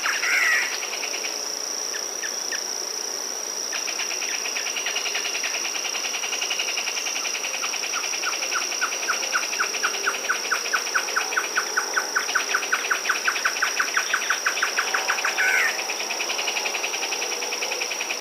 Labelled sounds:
Ringed Kingfisher (Megaceryle torquata)
- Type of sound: call